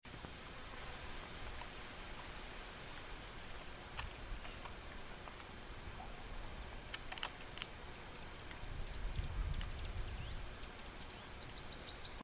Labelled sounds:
Small Minivet (Pericrocotus cinnamomeus)
- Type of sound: call
- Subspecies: sacerdos
- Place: Western Siem Pang area 2, Cambodia
- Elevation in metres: 70
- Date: 2011-02-16 08:00